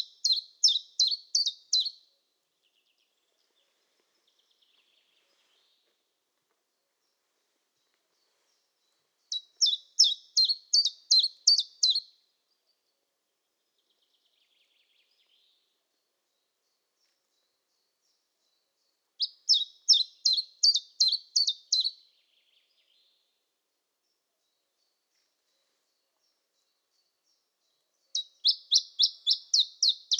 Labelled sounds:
Iberian Chiffchaff (Phylloscopus ibericus)
- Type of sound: song